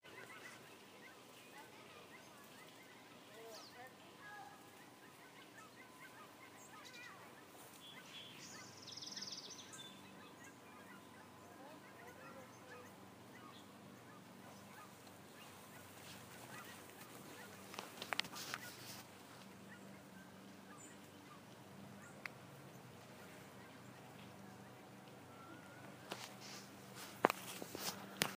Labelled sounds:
Cackling Goose (Branta hutchinsii)
- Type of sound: call, flight call
- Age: adult
- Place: Paulik Neighbourhood Park (near Richmond), Greater Vancouver, British Columbia, Canada
- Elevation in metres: 0
- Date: 2018-04-23 12:30